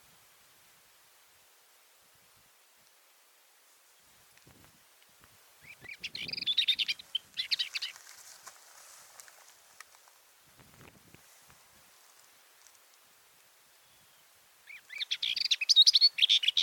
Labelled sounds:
Lesser Whitethroat (Curruca curruca)
- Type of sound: song